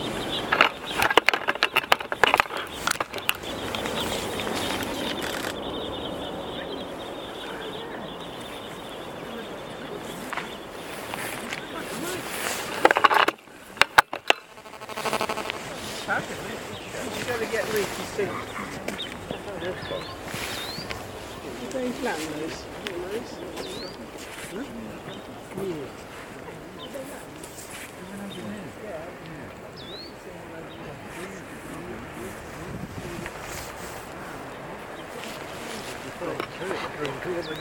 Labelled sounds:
Parrot Crossbill (Loxia pytyopsittacus)
- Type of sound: flight call